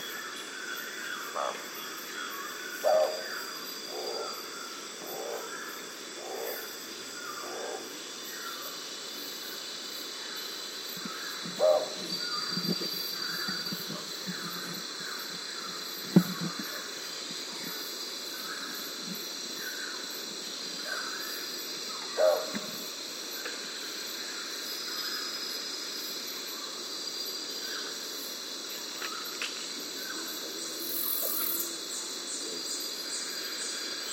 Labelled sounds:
Moluccan Scops Owl (Otus magicus)
- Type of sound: call
- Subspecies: morotensis
- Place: Primary hill forest, East Morotai, Morotai Island, North Maluku, Indonesia
- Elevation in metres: 450
- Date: 2017-07-13 04:00